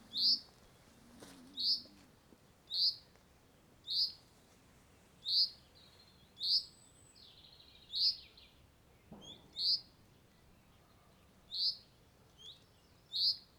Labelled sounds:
Common Chaffinch (Fringilla coelebs)
- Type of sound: call
- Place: Pontorson, Manche, Normandie, France
- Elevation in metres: 20
- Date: 2020-05-01 09:30